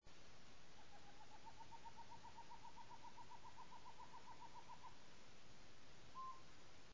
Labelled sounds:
Northern Pygmy Owl (Glaucidium californicum)
- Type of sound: song
- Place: Valley of the Giants - South Flat, Lincoln County, Oregon, United States
- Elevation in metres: 550
- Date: 2022-04-13 06:06
- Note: Rapid trill followed by a single toot. Recorded on a Song Meter Mini